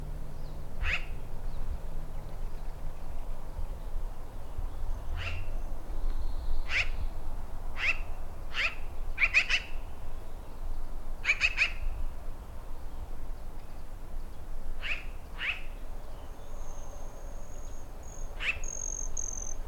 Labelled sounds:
Black-billed Magpie (Pica hudsonia)
- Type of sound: call
- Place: Estes Park, Colorado, United States
- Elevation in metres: 2750
- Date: 2007-06-10 06:00